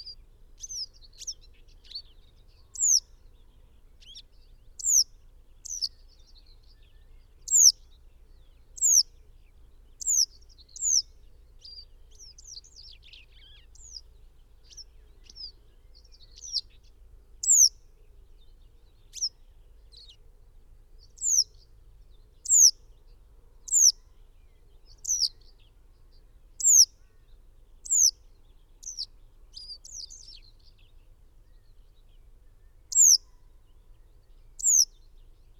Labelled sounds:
Western Yellow Wagtail (Motacilla flava)